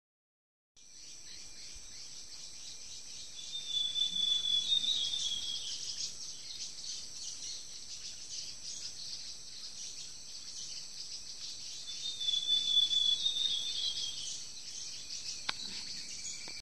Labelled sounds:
Amazonian Grosbeak (Cyanoloxia rothschildii)
- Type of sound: song
- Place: Tefé, Tefé, Amazonas, Brazil
- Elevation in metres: 50
- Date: 2016-01-09 08:30
- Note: Terra firme forest. Good block of forest but surronded of small open areas used for local agriculture. The bird was heard near a small clearing